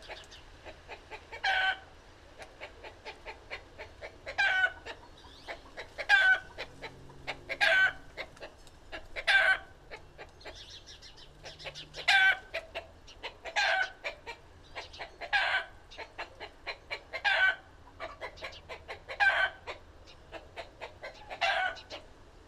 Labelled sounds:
Red Junglefowl (Gallus gallus)
- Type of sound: song